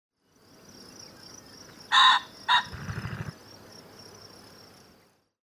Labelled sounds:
Common Pheasant (Phasianus colchicus)
- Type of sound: song
- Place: National Bison Range, Dixon, Montana, United States
- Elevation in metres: 1300
- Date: 2011-06-04 17:35